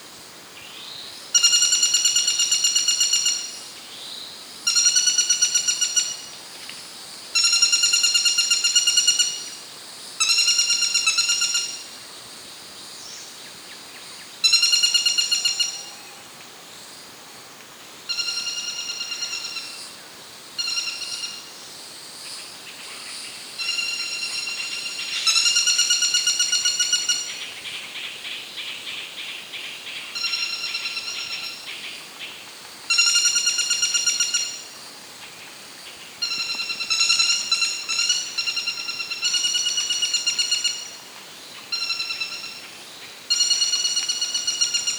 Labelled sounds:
Greater Flameback (Chrysocolaptes guttacristatus)
- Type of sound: call
- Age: adult
- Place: Hin Tung, Mueang Nakhon Nayok District, Nakhon Nayok, Thailand
- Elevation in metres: 750
- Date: 1983-03-13 10:15
- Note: 3 agitated birds in big trees, in evergreen forest on ridge on top of Mo Singto trail. Same birds as XC619759 and XC619760